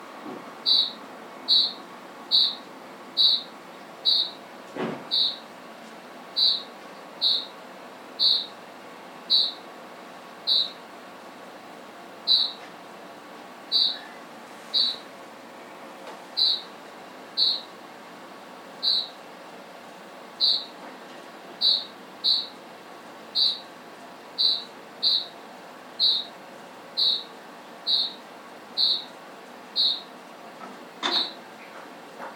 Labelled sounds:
Canyon Wren (Catherpes mexicanus)
- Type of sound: call
- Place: East Loma Alta Drive, Altadena, Los Angeles County, California, United States
- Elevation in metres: 460
- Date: 2019-10-12 10:20
- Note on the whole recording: Recorded in a garage while the bird was foraging underneath cars. Recorded at a range of about 5 meters. Equipment: Sony PCM-M10 recoder and a Sennheiser ME67